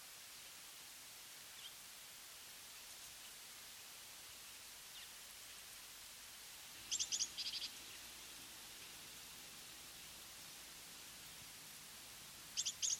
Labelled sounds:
Great Tit (Parus major)
- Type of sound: call